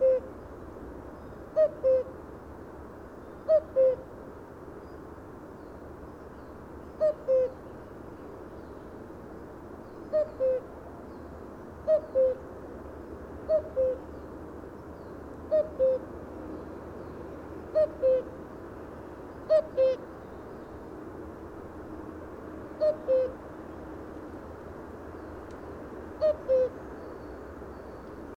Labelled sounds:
Common Cuckoo (Cuculus canorus)